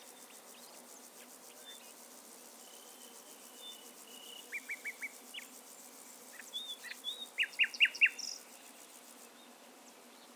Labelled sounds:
Common Nightingale (Luscinia megarhynchos)
- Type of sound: song